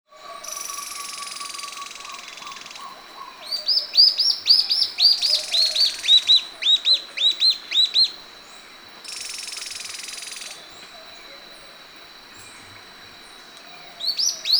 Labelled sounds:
Spot-backed Antbird (Hylophylax naevius)
- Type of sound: call, song
- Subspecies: theresae
- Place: Ecuador Wildsumaco, 5km NW Guagua Sumaco, Napo, Ecuador
- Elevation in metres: 1450
- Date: 2011-01-31 8:15